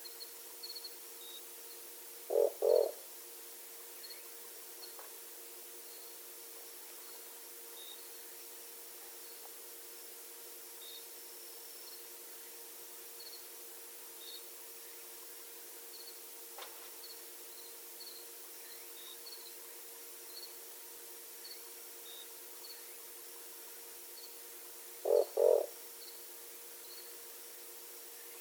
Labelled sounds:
Chaco Owl (Strix chacoensis)
- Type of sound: song